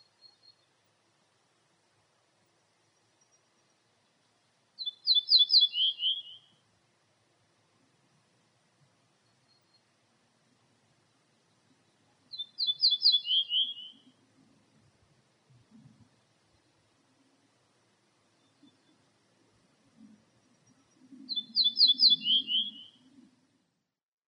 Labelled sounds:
Ortolan Bunting (Emberiza hortulana)
- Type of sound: song